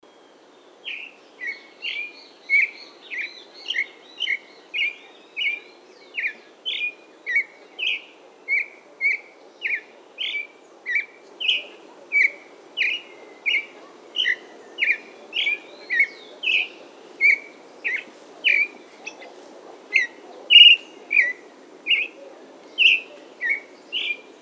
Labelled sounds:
Creamy-bellied Thrush (Turdus amaurochalinus)
- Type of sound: song
- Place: Londrina State University (near Londrina), Londrina, Parana, Brazil
- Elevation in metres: 600
- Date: 2014-09-13 07:13